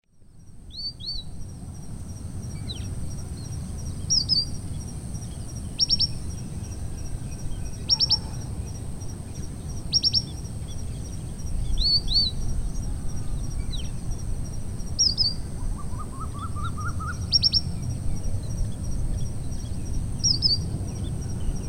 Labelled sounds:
Red Avadavat (Amandava amandava)
- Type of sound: song
- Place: Mae Hia, Mueang Chiang Mai District, Chiang Mai, Thailand
- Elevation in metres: 340
- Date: 2014-08-06 07:19